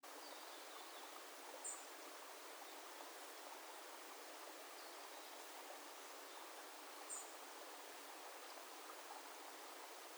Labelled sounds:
European Robin (Erithacus rubecula)
- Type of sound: call
- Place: Bobingen / Schwettinger -in Bayern, Germany
- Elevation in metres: 516
- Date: 2018-11-09